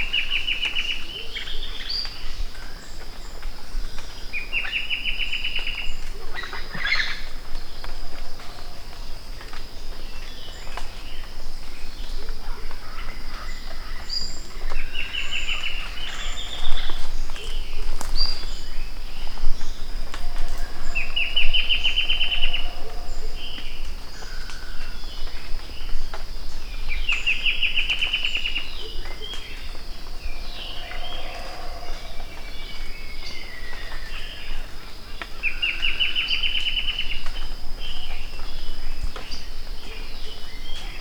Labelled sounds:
Dusky Antbird (Cercomacroides tyrannina)
- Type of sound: song